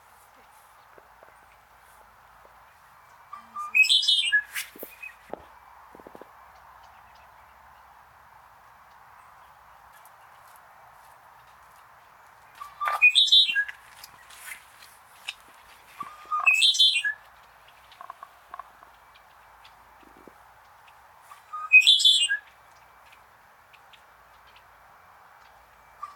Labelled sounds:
Red-winged Blackbird (Agelaius phoeniceus)
- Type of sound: song
- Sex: male
- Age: adult
- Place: Swan Lake, Victoria, Vancouver Island, BC, Canada
- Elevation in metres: 10
- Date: 2021-11-06 16:30
- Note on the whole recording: Natural vocalizations from single individual moving slowly in a large shrub on edge of lake